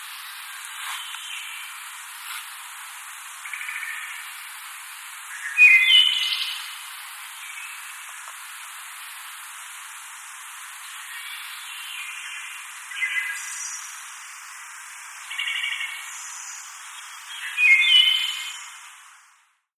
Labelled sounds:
Wood Thrush (Hylocichla mustelina)
- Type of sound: song